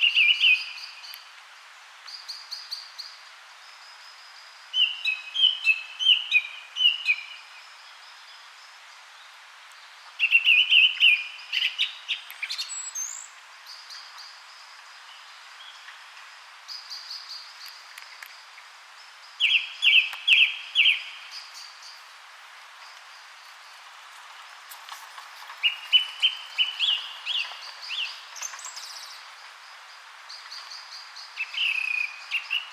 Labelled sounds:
Song Thrush (Turdus philomelos)
- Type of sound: song